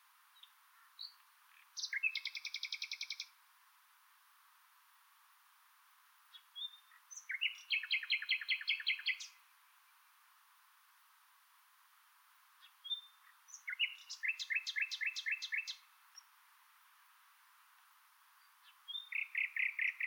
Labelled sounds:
Common Nightingale (Luscinia megarhynchos)
- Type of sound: song